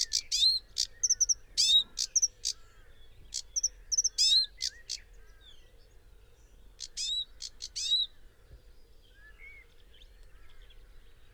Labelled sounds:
Sedge Warbler (Acrocephalus schoenobaenus)
- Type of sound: song